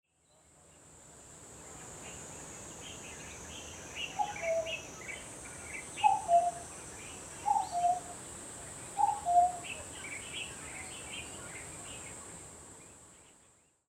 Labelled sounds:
Common Cuckoo (Cuculus canorus)
- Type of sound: song
- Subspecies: canorus
- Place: Changxing Island, Chongming, Shanghai, China
- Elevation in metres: 0
- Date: 2022-07-21 17:08
- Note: Tascam DR-44WL as a birdsong monitor